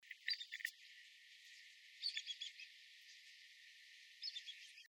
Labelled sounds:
Ibisbill (Ibidorhyncha struthersii)
- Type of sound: flight call
- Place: Hetauda, Nepal
- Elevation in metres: 460
- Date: 2017-01-21 11:23